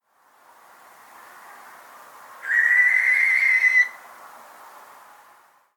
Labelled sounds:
Western Barn Owl (Tyto alba)
- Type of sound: flight call, nocturnal flight call
- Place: Lunteren, Ede, Gelderland, Netherlands
- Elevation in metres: 10
- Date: 2020-03-16 22:30